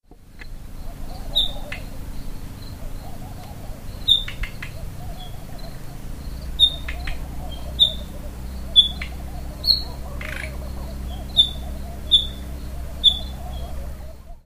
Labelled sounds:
Common Nightingale (Luscinia megarhynchos)
- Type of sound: call
- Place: Hilf - water treatment plant, Oman
- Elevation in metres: 10
- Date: 2014-10-06 09:00
- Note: 'hweet' call from migrant in dense cover in a small orchard. Strong response to both Common and Thrush Nightingale playback! Same bird as XC199350